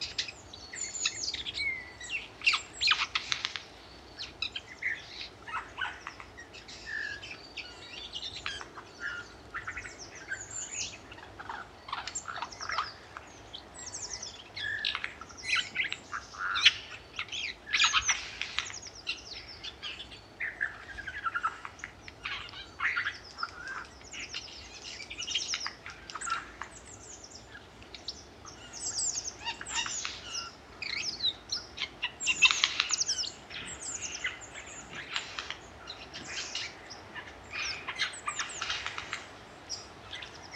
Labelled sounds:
Eurasian Jay (Garrulus glandarius)
- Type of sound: song
- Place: Bådahällan, Umeå Municipality, Västerbotten County, Sweden
- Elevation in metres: 0
- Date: 2023-03-12 07:30